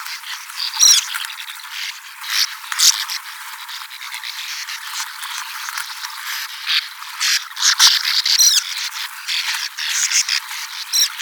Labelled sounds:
Pale Martin (Riparia diluta)